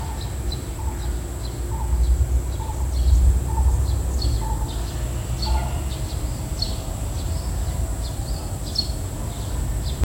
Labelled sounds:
Lesser Coucal (Centropus bengalensis)
- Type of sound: call
- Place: Stapok area of Batu Kawa, Bahagian Kuching, Sarawak, Malaysia
- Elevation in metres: 20
- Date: 2018-12-06 17:05
- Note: The bird only called twice(unfortunately I failed to record the first interval), but minutes after the recoring, I saw the bird fly out and landed in another patch of grass. Recording was unmodified